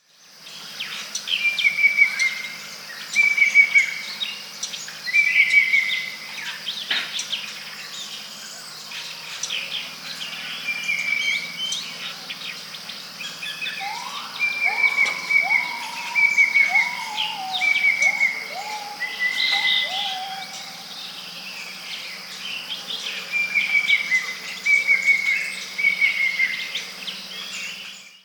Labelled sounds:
Banded Bay Cuckoo (Cacomantis sonneratii)
- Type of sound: song
- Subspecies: sonneratii
- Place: Thikhong Substation, Thung Yai Naresuan Wildlife Sanctuary, Thailand
- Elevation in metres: 800
- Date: 2017-12-09 07:30